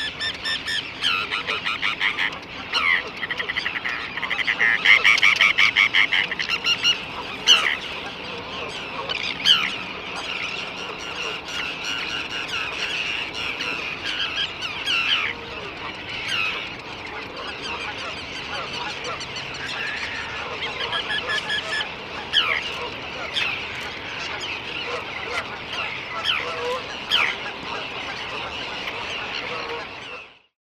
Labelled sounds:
Forster's Tern (Sterna forsteri)
- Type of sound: call